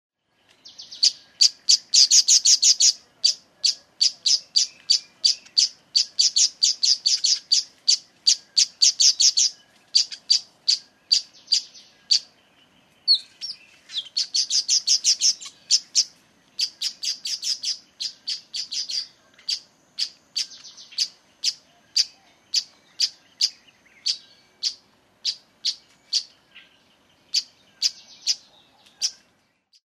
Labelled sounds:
Southern Brown-throated Weaver (Ploceus xanthopterus)
- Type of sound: call
- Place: St Lucia area, Kwazulu-Natal, South Africa
- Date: 2014-11-02 07:00